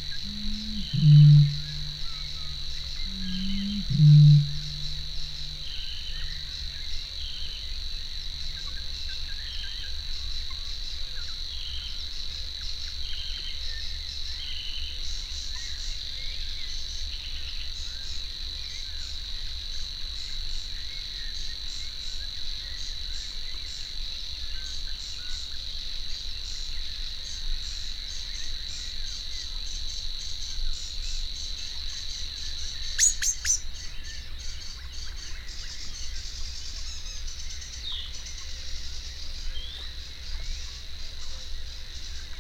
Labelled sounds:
Eurasian Bittern (Botaurus stellaris)
- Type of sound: song